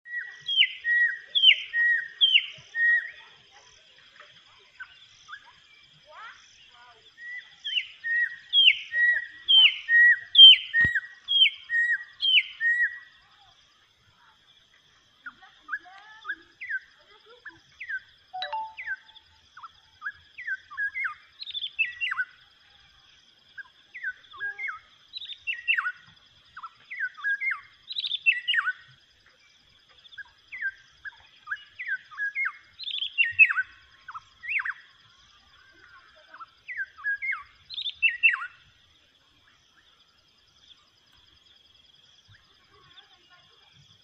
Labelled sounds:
Rüppell's Robin-Chat (Cossypha semirufa)
- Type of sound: imitation
- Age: adult
- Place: Mandegee farm, oloitoktok, Kenya
- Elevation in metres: 1500
- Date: 2020-10-27 18:00
- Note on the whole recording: an individual in middle branches of a small tree near a well wooded stream